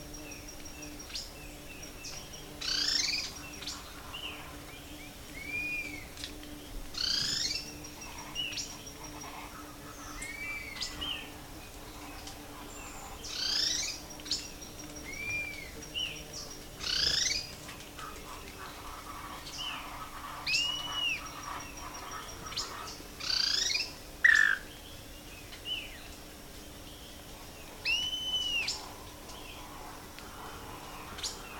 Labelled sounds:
Black-tailed Myiobius (Myiobius atricaudus)